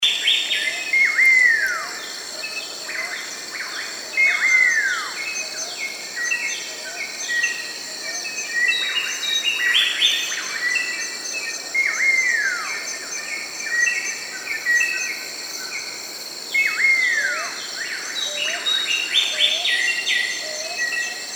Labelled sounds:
Great Eared Nightjar (Lyncornis macrotis)
- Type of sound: song
- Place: Dong Nai, Tân Phú, Đồng Nai, Vietnam
- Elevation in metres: 120
- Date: 2018-03-20 05:15